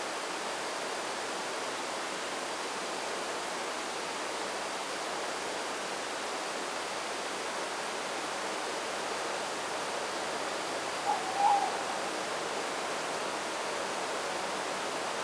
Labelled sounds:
Tawny Owl (Strix aluco)
- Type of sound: song